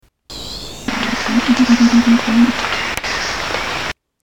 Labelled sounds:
Pink-bellied Imperial Pigeon (Ducula poliocephala)
- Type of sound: call
- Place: Tarawakan, Tawi-Tawi, Sulu Archipelago, Philippines
- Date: 1996-01-01
- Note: single call